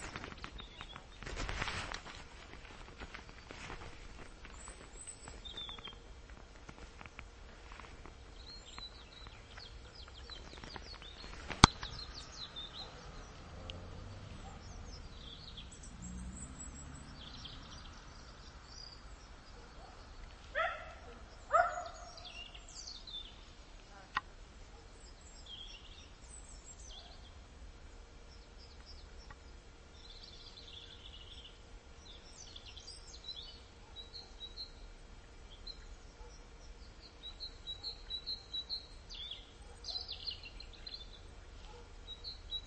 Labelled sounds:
European Robin (Erithacus rubecula)
- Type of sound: song